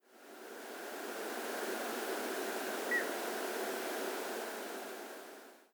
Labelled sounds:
Little Bittern (Ixobrychus minutus)
- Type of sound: flight call
- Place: Tychy Hetmańska (near Tychy), Tychy, śląskie, Poland
- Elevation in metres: 260
- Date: 2019-05-20 23:21
- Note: I suspect Little Ringed Plover, but the call is very low-pitched. Nocturnal recording in the city, ZOOM H1